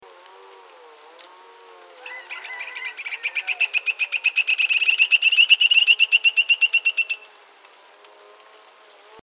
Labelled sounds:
Point-tailed Palmcreeper (Berlepschia rikeri)
- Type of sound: duet, song
- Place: 30 km. west of Maripa, Bolivar, Venezuela
- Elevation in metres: 30
- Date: 2007-01-06 13:30